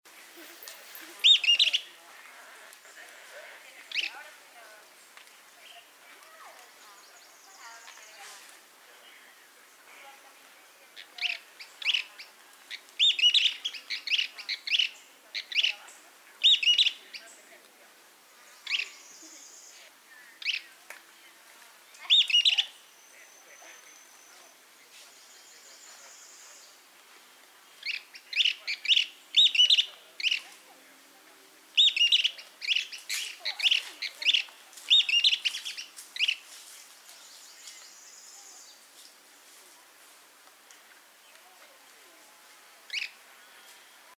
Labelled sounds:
Sooty-headed Tyrannulet (Phyllomyias griseiceps)
- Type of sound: song
- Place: Morro de Calzada, San Martin, Peru
- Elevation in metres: 900
- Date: 2013-06-27 12:00
- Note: Response to playback from a pair that were 5-10m up in leafless tree around building at edge of evergreen forest. The birds dropped from higher branches in response to playback, but were not sitting very close to one another nor duetting much